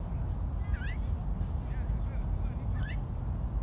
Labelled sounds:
Vinous-breasted Starling (Acridotheres burmannicus)
- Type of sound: call
- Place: Weiwoying Park, Kaohsiung, Taiwan
- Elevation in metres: 10
- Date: 2018-02-17 09:34